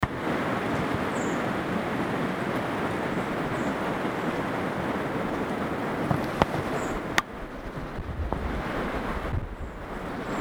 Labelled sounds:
Redwing (Turdus iliacus)
- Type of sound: call, wind blowing
- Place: Vaals, Vaals, Limburg, Netherlands
- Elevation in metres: 280
- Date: 2020-01-15 11:53